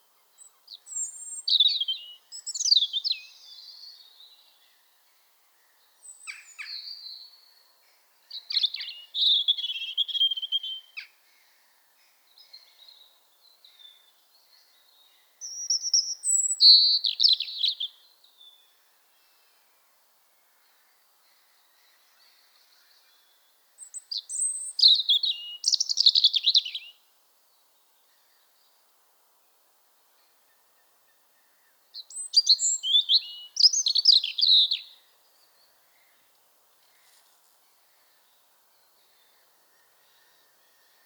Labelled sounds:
European Robin (Erithacus rubecula)
- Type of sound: song